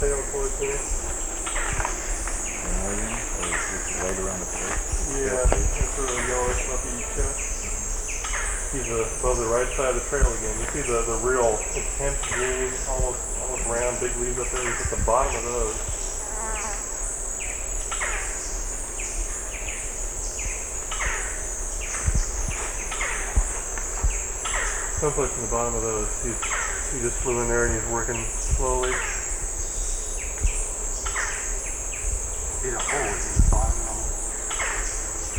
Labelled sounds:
Red-necked Woodpecker (Campephilus rubricollis)
- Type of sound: call
- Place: San Miguel de Betania, north of Las Claritas, Bolivar, Venezuela
- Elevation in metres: 170
- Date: 1994-07-12